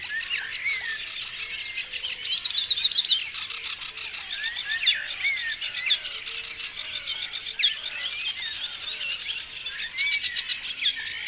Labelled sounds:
Sedge Warbler (Acrocephalus schoenobaenus)
- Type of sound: imitation, song
- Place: Westhay Moor, Somerset, England, United Kingdom
- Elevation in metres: 0
- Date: 2020-05-17 04:47
- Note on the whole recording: Singing from the side a reedbed. Includes mimicry of Whitethroat at 1:01.1, 4:09.4 and 7:14.3, Blue tit at 1:03.8 and Reed Bunting at 7:09.0, 7:11.6, and 8:45.5. Recorded on a lovely still morning with an Olympus LS-12 and Sennheiser ME66 handheld. Edited below 150 Hz to remove some light handling noise. The Cuckoo heard towards the end continues in recording XC574155. You may find the time references do not accurately point to the actual referred times, as discussed in Forum topic 25398